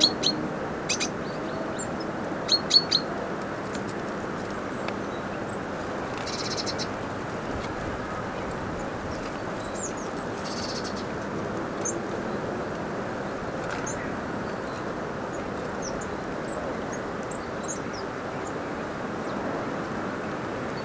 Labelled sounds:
Great Tit (Parus major)
- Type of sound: call